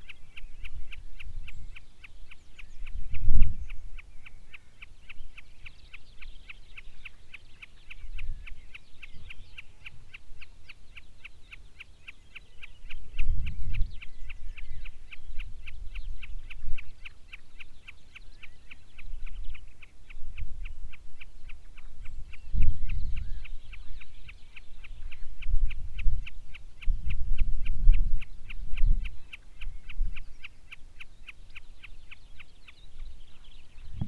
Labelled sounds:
Common Snipe (Gallinago gallinago)
- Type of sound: song